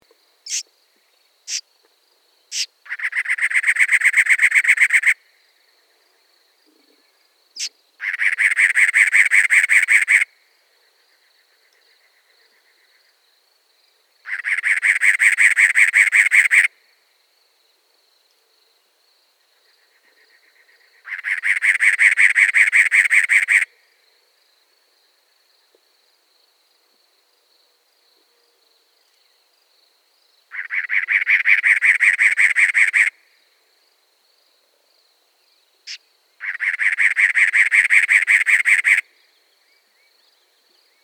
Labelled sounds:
Cactus Wren (Campylorhynchus brunneicapillus)
- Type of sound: call, song
- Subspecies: couesi
- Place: Blue Creek, Big Bend Naitonal Park, Brewster Co., Texas, United States
- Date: 2009-05-17 07:50